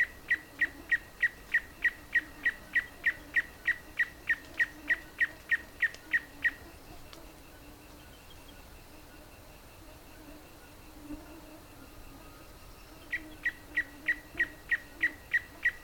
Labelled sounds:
Southern White-fringed Antwren (Formicivora grisea)